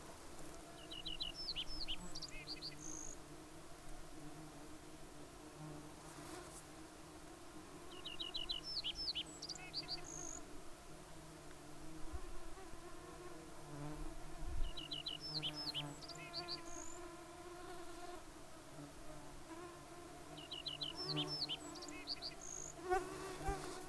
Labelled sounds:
Little Bunting (Emberiza pusilla)
- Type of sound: song